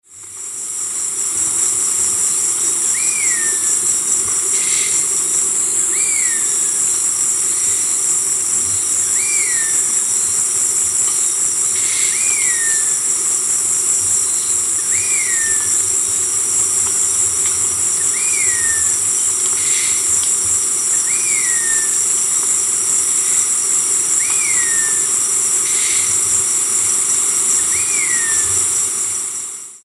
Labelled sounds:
Slate-colored Hawk (Buteogallus schistaceus)
- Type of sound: call
- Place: Sucumbíos: 'Sacha Lodge', n bank Río Napo, Ecuador
- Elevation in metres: 230
- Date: 1995-02-15 10:30